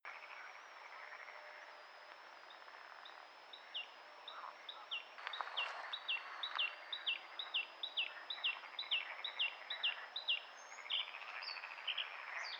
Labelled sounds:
Bluethroat (Luscinia svecica)
- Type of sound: song
- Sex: male
- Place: Aerdt, Rijnwaarden, Gelderland, Netherlands
- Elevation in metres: 10
- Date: 2016-05-19 00:55
- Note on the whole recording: Loud and Clear, but with some annoying Green Frogs around